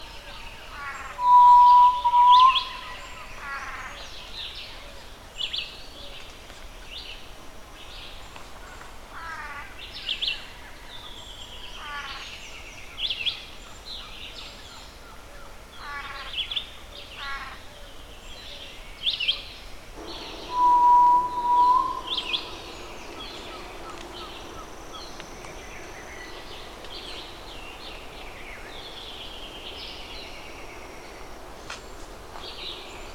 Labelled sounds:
Red-legged Tinamou (Crypturellus erythropus)
- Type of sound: ID certainty 100%. (Archiv. tape 176 side A track 15 seq. A)
- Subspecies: erythropus